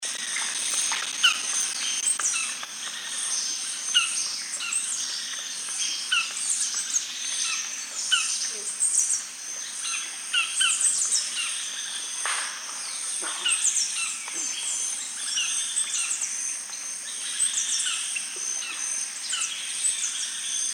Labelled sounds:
Red-and-white Spinetail (Certhiaxis mustelinus)
- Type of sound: call
- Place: Ilha Marchantaria, south of Manaus, Brazil
- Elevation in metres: 10
- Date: 2001-07-08 06:50